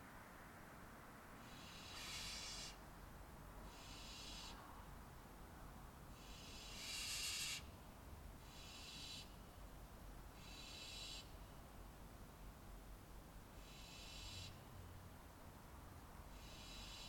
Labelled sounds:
Western Barn Owl (Tyto alba)
- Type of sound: begging call